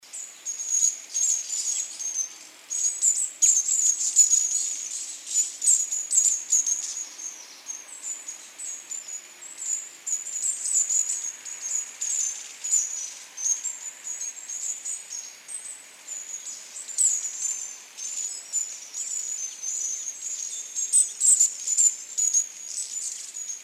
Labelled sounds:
Green-backed Firecrown (Sephanoides sephaniodes)
- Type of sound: chorus
- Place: Quilpué, Valparaiso, Chile
- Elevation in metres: 180
- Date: 2022-07-08 13:15
- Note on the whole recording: DCB 844-9